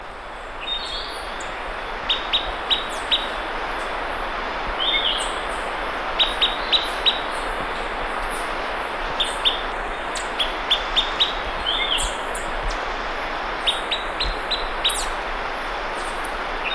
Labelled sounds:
Smoke-colored Pewee (Contopus fumigatus)
- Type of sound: call
- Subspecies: ardosiacus
- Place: San Isidro area, Barinas, Venezuela
- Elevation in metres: 1400
- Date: 1995-02-27 16:30
- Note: ID certainty 100%. (Archiv. tape 15 side B track 22 seq. A)